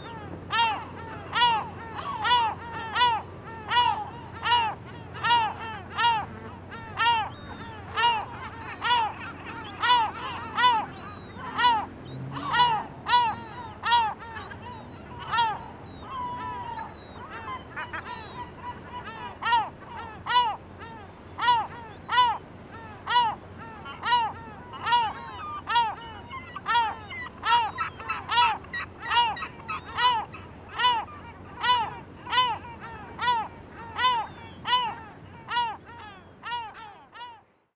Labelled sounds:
Yellow-legged Gull (Larus michahellis)
- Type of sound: call